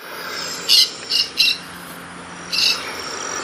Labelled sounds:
Tui Parakeet (Brotogeris sanctithomae)
- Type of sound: song
- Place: Iranduba, Amazonas, Brazil
- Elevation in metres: 40
- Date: 2019-08-04 8:11